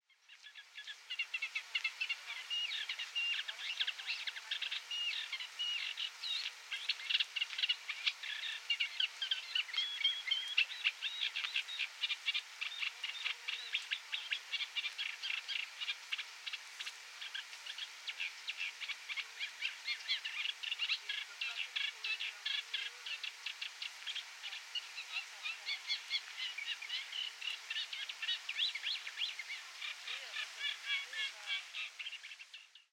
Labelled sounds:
Eurasian Reed Warbler (Acrocephalus scirpaceus)
- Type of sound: song
- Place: Audenge, Gironde, Nouvelle-Aquitaine, France
- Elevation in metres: 0
- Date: 2024-03-24 16:00